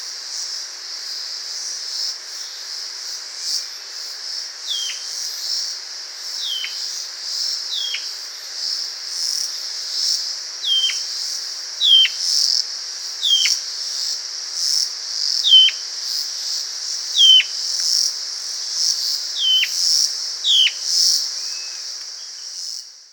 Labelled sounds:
Parker's Antbird (Cercomacroides parkeri)
- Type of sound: call